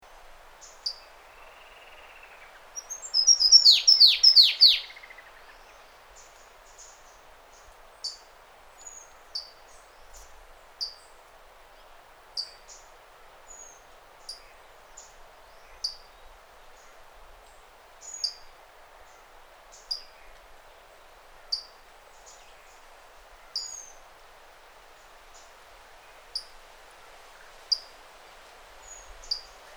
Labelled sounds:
Flavescent Warbler (Myiothlypis flaveola)
- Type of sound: canto/chamado
- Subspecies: flaveola
- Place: Mata do Pau Ferro, Areia-PB, Paraíba, Brazil
- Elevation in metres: 580
- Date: 2014-10-16 08:15